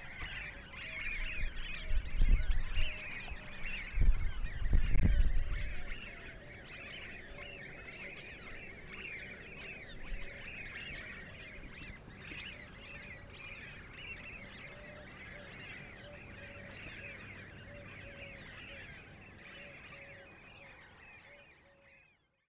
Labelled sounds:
Grey Hypocolius (Hypocolius ampelinus)
- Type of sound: call